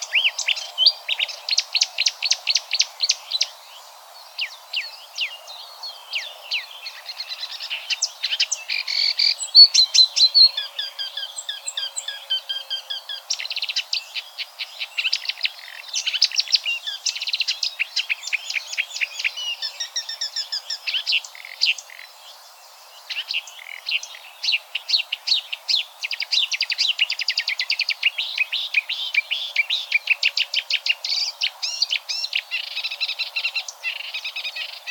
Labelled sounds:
Marsh Warbler (Acrocephalus palustris)
- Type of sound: song